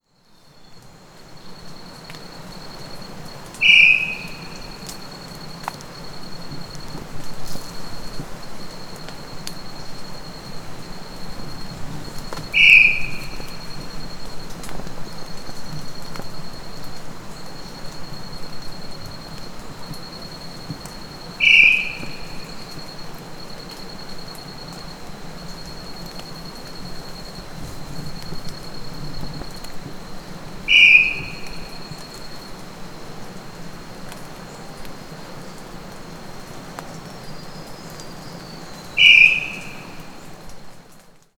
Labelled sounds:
Brown Tinamou (Crypturellus obsoletus)
- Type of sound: song
- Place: Parque Provincial Araucaria, San Pedro, Misiones, Argentina
- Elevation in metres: 550
- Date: 2017-05-25 10:30